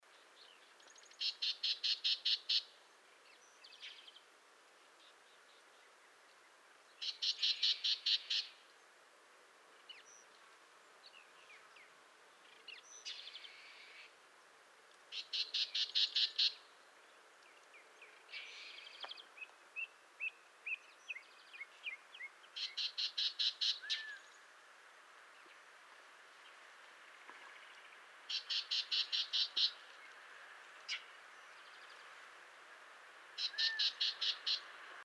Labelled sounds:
Black-tailed Gnatcatcher (Polioptila melanura)
- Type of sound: call
- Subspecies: lucida
- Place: Perilla Mountains along Geronimo Trail, Cochise County, Arizona, United States
- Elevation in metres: 1200
- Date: 2015-05-10 14:12